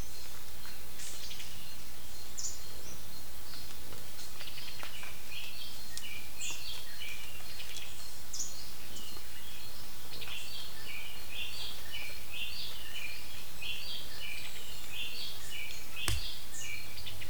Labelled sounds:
Grey-breasted Wood Wren (Henicorhina leucophrys)
- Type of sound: song